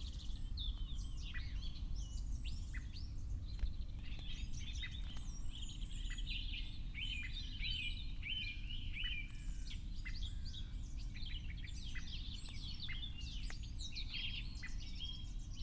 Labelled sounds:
European Robin (Erithacus rubecula)
- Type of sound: song